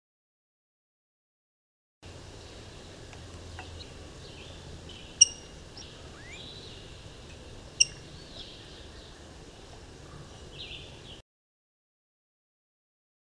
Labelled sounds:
Rose-breasted Grosbeak (Pheucticus ludovicianus)
- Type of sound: call
- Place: South Valley (near Frewsburg), Cattaraugus County, New York, United States
- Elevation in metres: 600
- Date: 2023-05-14 09:30